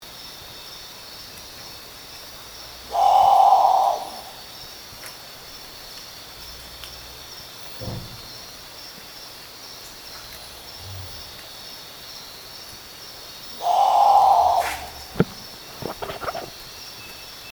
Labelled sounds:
Great Potoo (Nyctibius grandis)
- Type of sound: call
- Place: Cristalino Jungle Lodge, Alta Floresta, Mato Grosso, Brazil
- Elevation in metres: 260
- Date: 2018-08-08 01:00
- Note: about 200ft away, high in a tree near river. Another individual was calling back and forth with this one (not in recording)